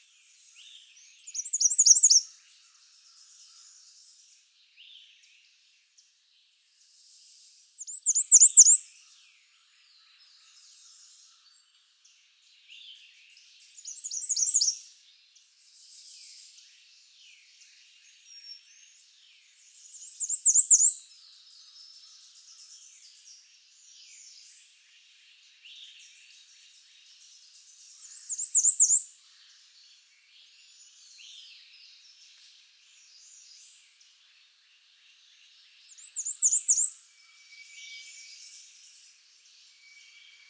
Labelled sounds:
American Redstart (Setophaga ruticilla)
- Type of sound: song